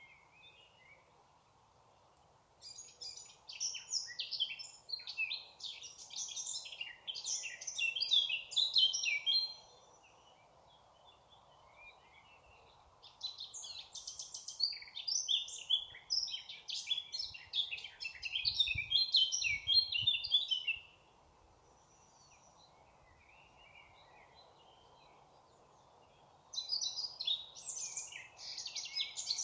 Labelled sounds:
Eurasian Blackcap (Sylvia atricapilla)
- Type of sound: song